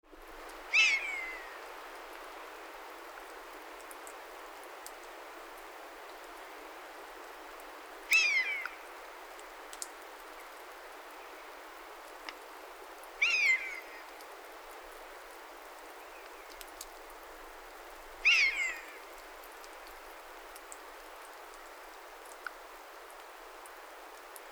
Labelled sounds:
Eurasian Jay (Garrulus glandarius)
- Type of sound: call, imitation
- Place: Gmina Lipowiec Kościelny, mławski, mazowieckie, Poland
- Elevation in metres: 170
- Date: 2017-02-25 09:00
- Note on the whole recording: Most probably it's the same bird XC356946